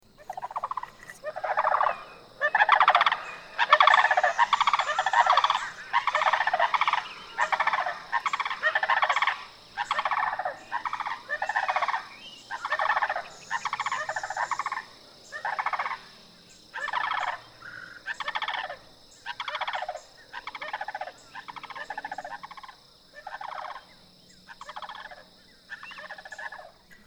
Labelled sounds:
Sandhill Crane (Antigone canadensis)
- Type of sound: call
- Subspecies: pratensis
- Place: Emeralda Marsh Conservation Area, Lake Co., Florida, United States
- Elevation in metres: 20
- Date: 2012-05-22 06:50
- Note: natural vocalization; calls from a trio of birds flying overhead